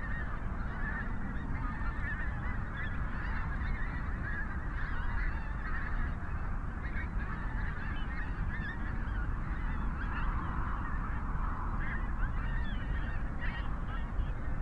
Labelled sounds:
Pink-footed Goose (Anser brachyrhynchus)